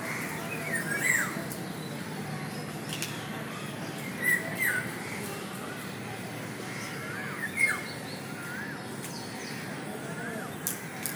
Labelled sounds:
Indian Golden Oriole (Oriolus kundoo)
- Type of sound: subsong